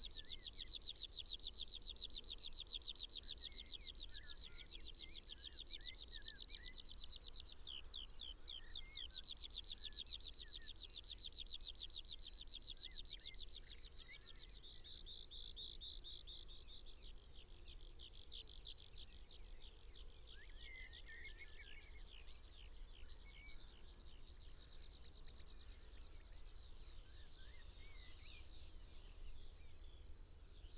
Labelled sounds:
Eurasian Skylark (Alauda arvensis)
- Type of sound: song